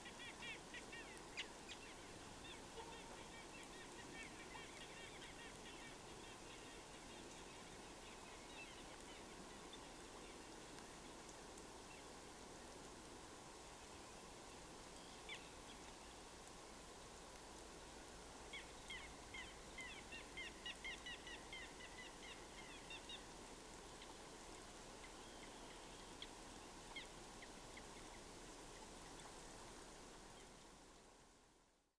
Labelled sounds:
Little Gull (Hydrocoloeus minutus)